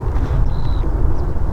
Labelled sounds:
Dunlin (Calidris alpina)
- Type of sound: flight call
- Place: Marzling, Oberbayern, Bayern, Germany
- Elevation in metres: 480
- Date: 2018-10-13 08:50